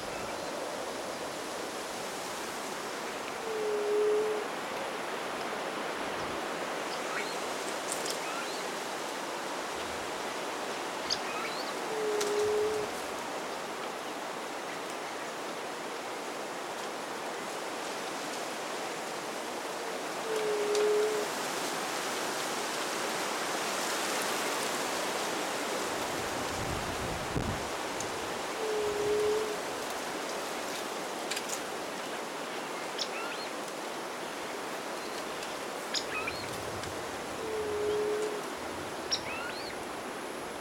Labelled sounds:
White-tipped Dove (Leptotila verreauxi)